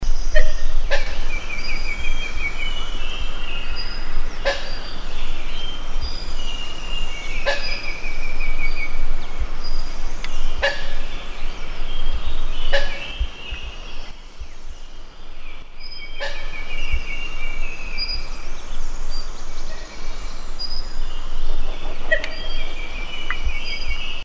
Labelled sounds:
Rufous-necked Hornbill (Aceros nipalensis)
- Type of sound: call
- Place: Eaglenest Wildlife Sanctuary, Arunachal Pradesh, India
- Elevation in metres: 1300
- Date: 2011-04-21 14:00